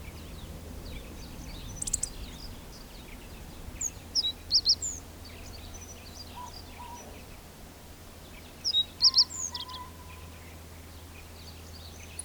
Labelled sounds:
Meadow Bunting (Emberiza cioides)